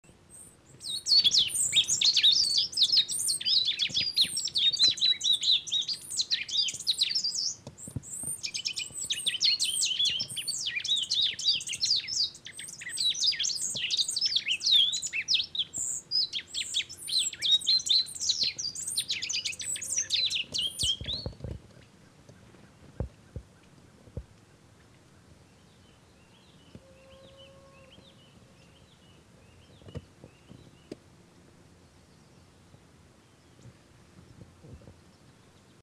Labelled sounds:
Pale-naped Brushfinch (Atlapetes pallidinucha)
- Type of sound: song
- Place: Fusagasuga, Vereda San Miguel, cerca al nacimiento del rio Chocho, Colombia
- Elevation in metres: 2510
- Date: 2006-12-12 06:15